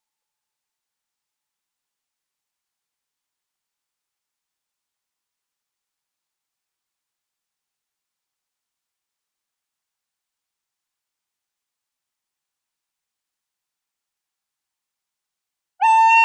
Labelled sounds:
Tawny Owl (Strix aluco)
- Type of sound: song